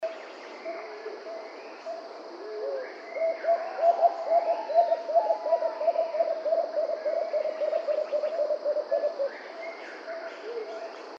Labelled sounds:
White-eared Brown Dove (Phapitreron leucotis)
- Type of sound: song
- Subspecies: nigrorum
- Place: Nug-As Forest, Alcoy, Cebu, Central Visayas, Philippines
- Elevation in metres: 750
- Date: 2020-03-04 08:24